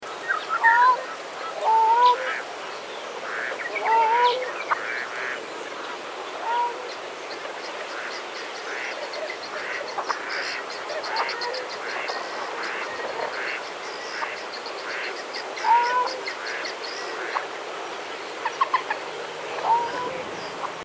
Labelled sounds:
Grey Crowned Crane (Balearica regulorum)
- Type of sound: call
- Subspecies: regulorum
- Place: Wakkerstroom Marsh, Pixley Ka Seme Local Municipality, Eastvaal District Council, Mpumalanga, South Africa
- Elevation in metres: 1800
- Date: 2019-11-03 06:26